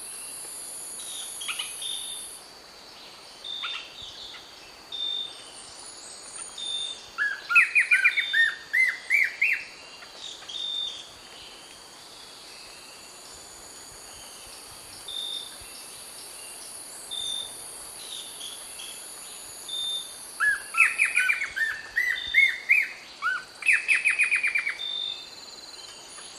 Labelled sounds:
Blackish Antbird (Cercomacroides nigrescens)
- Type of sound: song